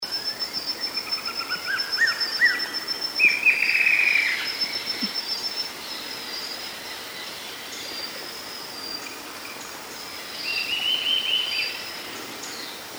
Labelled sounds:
Rufous-margined Antwren (Herpsilochmus rufimarginatus)
- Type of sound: call, song
- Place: Reserva Biológica de Sooretama, ES, Brazil
- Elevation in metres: 60
- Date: 1999-04-27 06:20